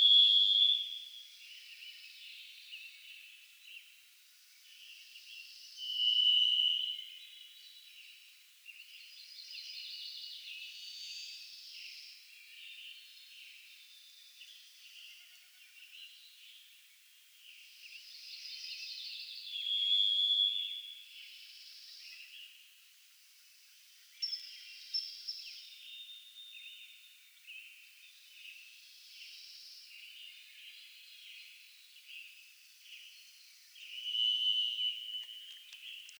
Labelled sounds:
Varied Thrush (Ixoreus naevius)
- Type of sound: song